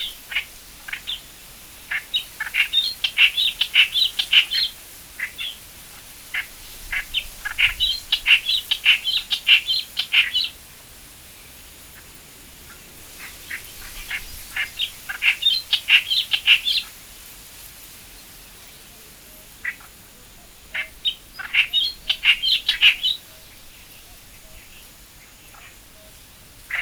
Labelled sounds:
Clamorous Reed Warbler (Acrocephalus stentoreus)
- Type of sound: song